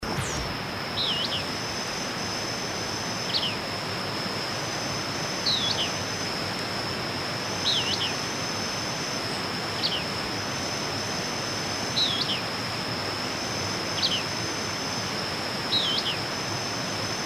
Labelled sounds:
Greenish Elaenia (Myiopagis viridicata)
- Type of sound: dawn song
- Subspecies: viridicata
- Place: Jujuy: PN Calilegua: Aguas Negras, Argentina
- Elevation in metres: 590
- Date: 2017-03-02 19:36
- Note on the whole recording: Semi-humid forest. Originally identified as Euler's Flycatcher. Corrected by Ignacio Areta 2 Feb 2021